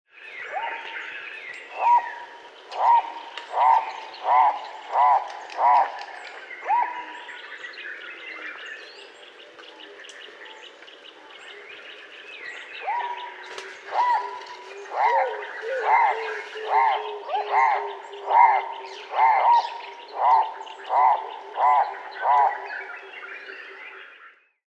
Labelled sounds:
Schalow's Turaco (Tauraco schalowi)
- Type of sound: song
- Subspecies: schalowi
- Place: Nyachisala Forest, Kakoma, Mwinilunga, Northwestern Province, Zambia
- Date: 2019-09-18 06:30